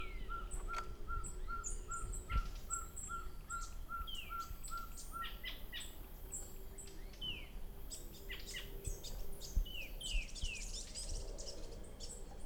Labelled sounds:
Andean Pygmy Owl (Glaucidium jardinii)
- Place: Villamaría, Caldas, Colombia
- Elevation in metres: 2500
- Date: 2021-01-20 07:00